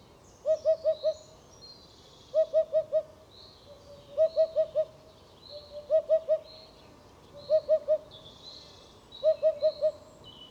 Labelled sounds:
Eurasian Hoopoe (Upupa epops)
- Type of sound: song